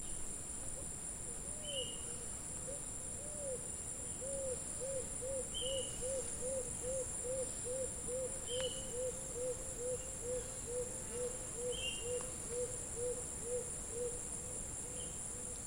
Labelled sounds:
Purple-capped Fruit Dove (Ptilinopus ponapensis)
- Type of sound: call
- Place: Dohlen Kahmar, Micronesia
- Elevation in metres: 138
- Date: 2010-11-27